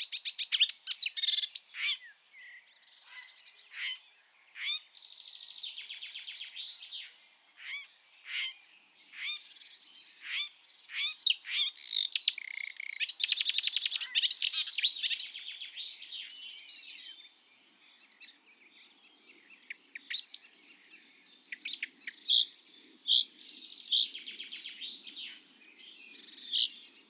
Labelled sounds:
Marsh Warbler (Acrocephalus palustris)
- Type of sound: song